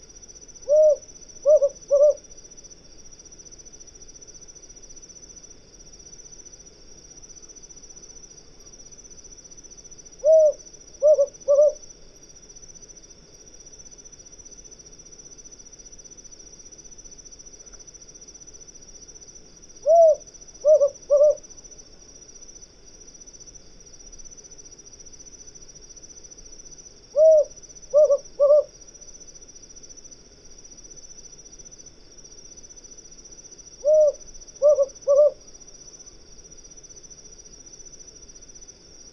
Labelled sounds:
Desert Owl (Strix hadorami)
- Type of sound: song